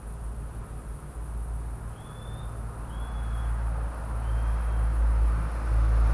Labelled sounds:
Tawny Owl (Strix aluco)
- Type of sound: call
- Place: Précy-sous-Thil, Côte-d'Or, Bourgogne-Franche-Comté, France
- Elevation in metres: 320
- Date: 2021-09-13 22:16